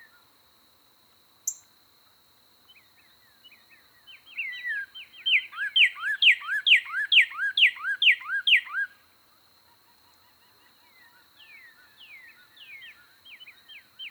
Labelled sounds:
Northern Cardinal (Cardinalis cardinalis)